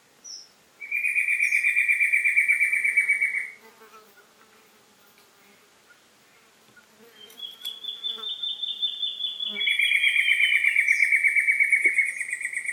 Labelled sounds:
Tapajos Fire-eye (Pyriglena similis)
- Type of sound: song
- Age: adult
- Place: Sinop, Cascalheiras - Mato Grosso, Brazil
- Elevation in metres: 340
- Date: 2022-09-18 8:13
- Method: in the hand